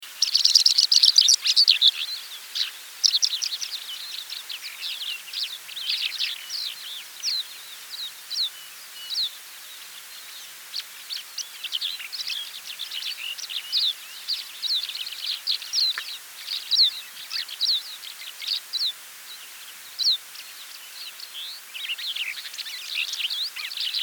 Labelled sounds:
Athi Short-toed Lark (Alaudala athensis)
- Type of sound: song
- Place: Lark Plains, nr Engikiret, Monduli, Arusha Region, Tanzania
- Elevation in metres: 1400
- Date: 2017-11-06 07:32
- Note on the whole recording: Song from ground. [Also has a high skylark-like song flight XC449280]